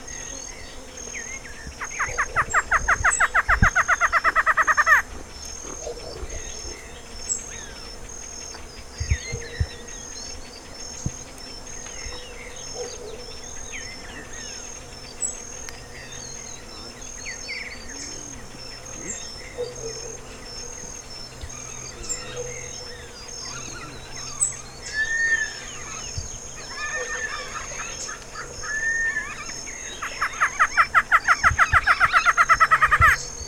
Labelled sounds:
Barred Antshrike (Thamnophilus doliatus)
- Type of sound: song
- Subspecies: doliatus
- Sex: male
- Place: Boa Vista, Boa Vista, Roraima, Brazil
- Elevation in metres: 70
- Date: 2017-01-27 17:00